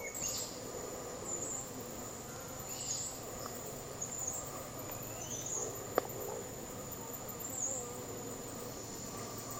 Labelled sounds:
Finsch's Pygmy Parrot (Micropsitta finschii)
- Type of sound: call
- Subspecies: aolae
- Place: Mt Austen, Guadalcanal, Solomon Islands
- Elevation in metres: 380
- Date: 2016-03-17 09:00
- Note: Typical quiet calls from this species, which was seen by one of the local guides but eluded me